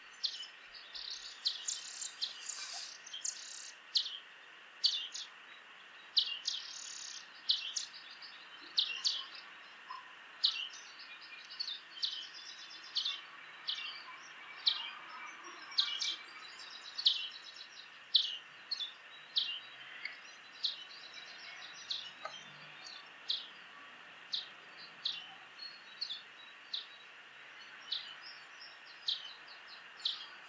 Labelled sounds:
European Greenfinch (Chloris chloris)
- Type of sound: call
- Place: Kudowa-Zdrój, Powiat kłodzki, Województwo dolnośląskie, Poland
- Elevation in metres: 380
- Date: 2023-04-22 08:00
- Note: city park, near the nest (echo due to nearby building)